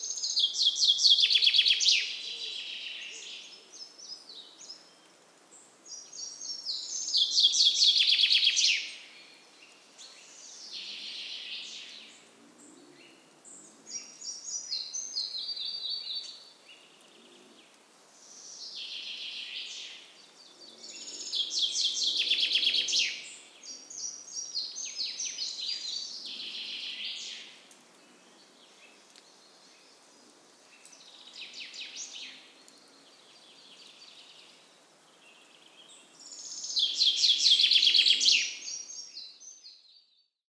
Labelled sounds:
Common Chaffinch (Fringilla coelebs)
- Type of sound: song